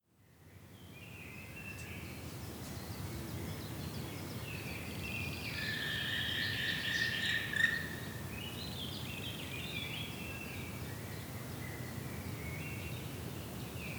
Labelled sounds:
Black Woodpecker (Dryocopus martius)
- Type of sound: call, drumming, flight call
- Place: Naturpark Stromberg-Heuchelberg, Baden-Württemberg, Germany
- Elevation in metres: 400
- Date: 2020-04-25 16:45
- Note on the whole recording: Recorded in vicinity of active nest of Northern Goshawk Accipiter gentilis. Unattended recording from frequently used forest track in mixed forest. High-pass filter 75 Hz 48 dB. Equipment: Sony PCM-D100. Extract of XC613785 . Not exact location